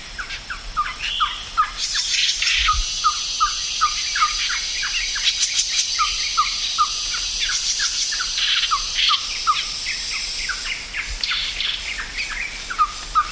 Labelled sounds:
Grey-cheeked Tit-Babbler (Mixornis flavicollis)